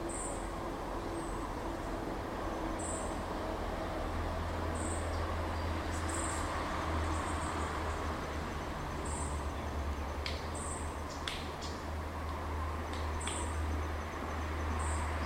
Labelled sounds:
Rodrigues Fody (Foudia flavicans)
- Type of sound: call